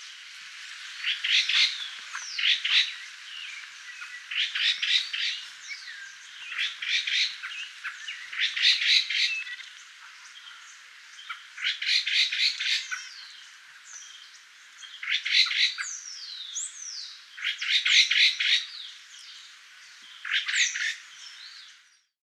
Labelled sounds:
Sooty Thrush (Turdus nigrescens)
- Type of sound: call